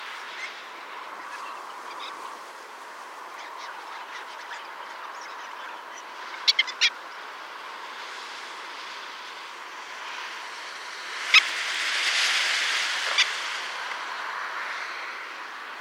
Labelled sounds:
Bar-tailed Godwit (Limosa lapponica)
- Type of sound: flight call
- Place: Dublin, Dublin City, County Dublin, Ireland
- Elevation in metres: 10
- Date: 2021-12-31 10:00
- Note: Small group flying overhead